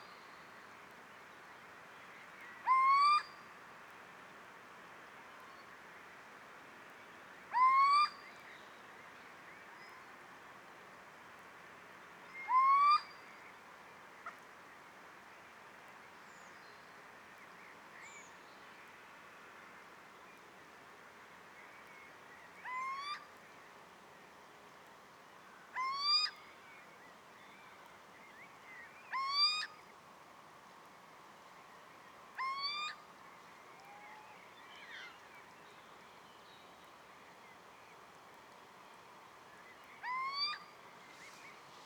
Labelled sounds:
Little Owl (Athene noctua)
- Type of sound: song